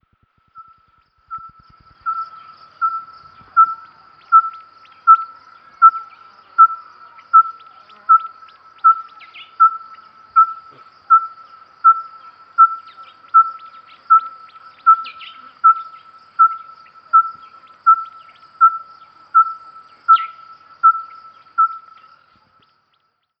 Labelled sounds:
Yellow-fronted Tinkerbird (Pogoniulus chrysoconus)
- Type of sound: song
- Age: adult
- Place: Kiang West, Lower River, Gambia
- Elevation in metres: 30
- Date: 2018-10-22 15:52